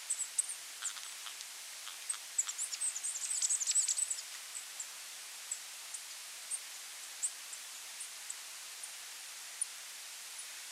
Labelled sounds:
White-browed Conebill (Conirostrum ferrugineiventre)